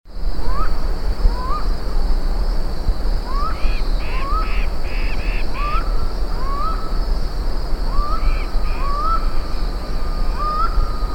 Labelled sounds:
Laughing Falcon (Herpetotheres cachinnans)
- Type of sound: song?
- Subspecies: cachinnans
- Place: Above Cirialo, Cusco, Peru
- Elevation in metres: 800
- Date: 2009-03-13 18:10